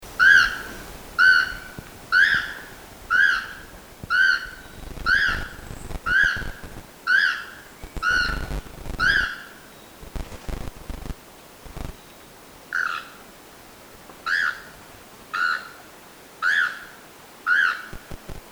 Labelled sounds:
Choco Toucan (Ramphastos brevis)
- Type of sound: song
- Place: Reserva Natural río Ñambí, Vereda el Barro, Altaquer, Barbacoas, Nariño., Colombia
- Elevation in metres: 1400
- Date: 2017-08-01 10:00